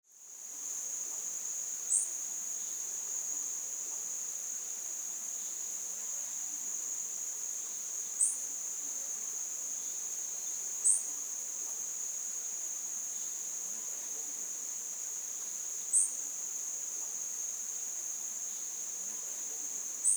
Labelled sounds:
Yellow-footed Flycatcher (Muscicapa sethsmithi)
- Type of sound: call
- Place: Kirimia, Semuliki National Park, Bundibugyo, Western Region, Uganda
- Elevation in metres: 700
- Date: 2015-03-09 12:55
- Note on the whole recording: One individual calling from an exposed perch two meters from the ground. Habitat: primary evergreen forest